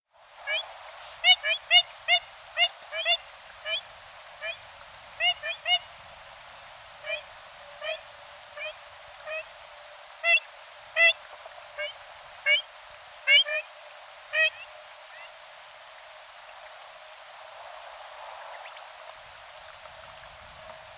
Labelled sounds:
Andean Avocet (Recurvirostra andina)
- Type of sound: call
- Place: Chivay area, Peru
- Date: 2009-08-04 12:00
- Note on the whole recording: ID certainty 100%. (Archiv. tape 548 side A track 55 seq. A)